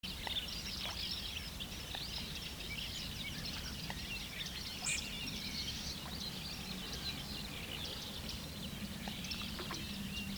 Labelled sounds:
Red-crested Pochard (Netta rufina)
- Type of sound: call
- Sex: male
- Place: Apanasenkovskiy rayon, Stavropolskiy kray, Russian Federation
- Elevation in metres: 10
- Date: 2017-04-14 06:00